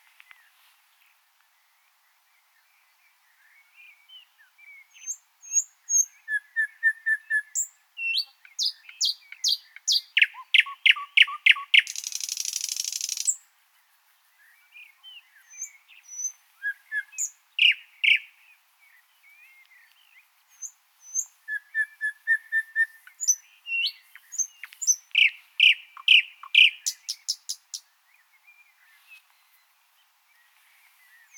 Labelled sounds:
Thrush Nightingale (Luscinia luscinia)
- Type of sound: song